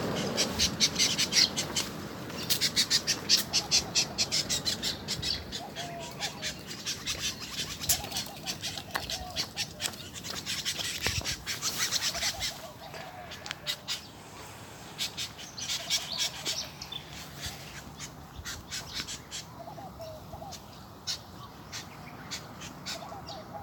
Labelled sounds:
Brown Honeyeater (Lichmera indistincta)
- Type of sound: call
- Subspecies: indistincta
- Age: adult
- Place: Nightcliff, Darwin Municipality, Northern Territory, Australia
- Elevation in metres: 10
- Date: 2021-11-18 06:11
- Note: harsh calls made from two (or more) birds while foraging and chasing one another